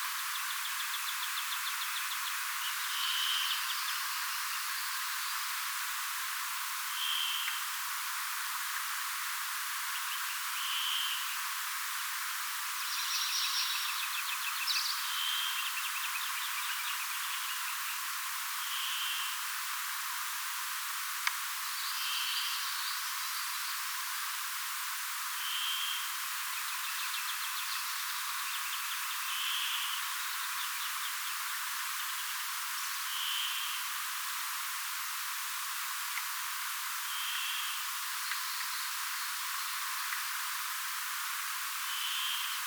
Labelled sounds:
Brambling (Fringilla montifringilla)
- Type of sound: call